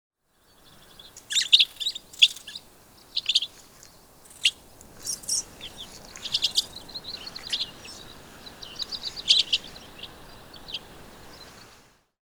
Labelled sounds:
Plain Mountain Finch (Leucosticte nemoricola)
- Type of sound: call
- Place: Lokat Bangus (Little Bangus Valley), Jammu and Kashmir, India
- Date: 2019-06-28 5:58